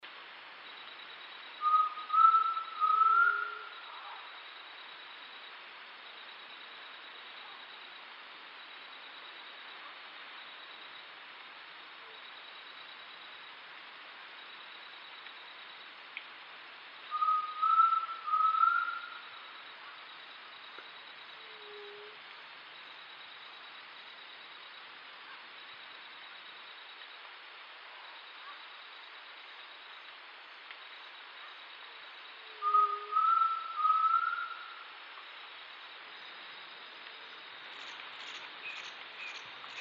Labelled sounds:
Undulated Tinamou (Crypturellus undulatus)
- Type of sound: song
- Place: Rio Sucuriú, Três Lagoas, Mato Grosso do Sul, Brazil
- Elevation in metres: 290
- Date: 2019-07-22 5:41
- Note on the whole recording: DCB 762-8a